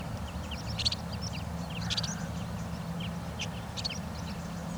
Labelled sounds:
European Serin (Serinus serinus)
- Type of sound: flight call
- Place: Carolles, Manche, Normandie, France
- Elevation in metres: 40
- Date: 2021-10-07 09:30